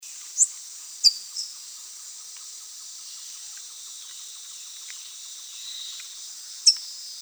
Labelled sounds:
Masked Crimson Tanager (Ramphocelus nigrogularis)
- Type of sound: call
- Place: Reserva Extrativista Alto Juruá. Foz do Tejo, Brazil
- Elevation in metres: 220
- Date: 1999-09-27 11:40
- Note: Open area with bushes, at start of trail to Araras - group of four or five birds